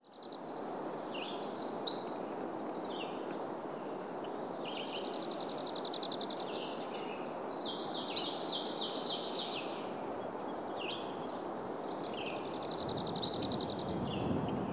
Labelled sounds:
American Redstart (Setophaga ruticilla)
- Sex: male
- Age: adult
- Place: Point Deroche Road, East of Anderson Road 1, Canada
- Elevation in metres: 10
- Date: 2021-05-24 08:57